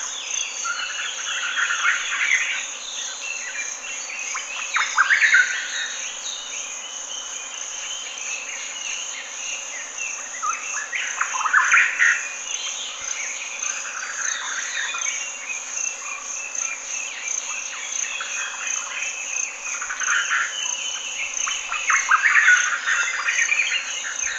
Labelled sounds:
Eastern Nicator (Nicator gularis)
- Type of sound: song